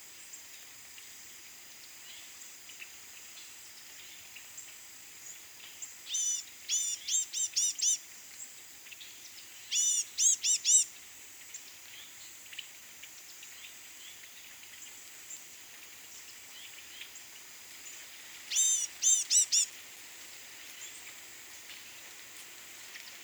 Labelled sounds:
Blue-grey Gnatcatcher (Polioptila caerulea)